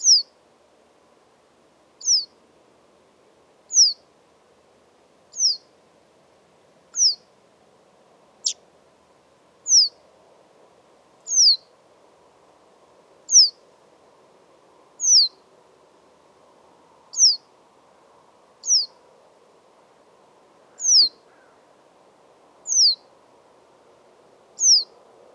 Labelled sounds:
Common Reed Bunting (Emberiza schoeniclus)
- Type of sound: call